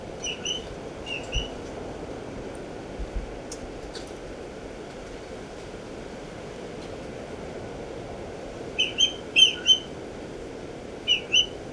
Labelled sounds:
Bristle-thighed Curlew (Numenius tahitiensis)
- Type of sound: call
- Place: Tuamotus Islands, The Tuamotu and Gambier Islands, France
- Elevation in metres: 0
- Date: 2021-01-23 11:00